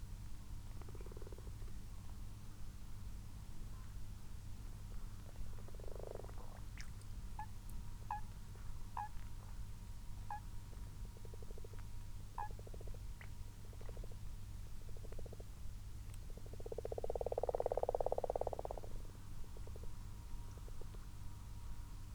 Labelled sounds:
Common Frog (Rana temporaria)
- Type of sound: advertisement call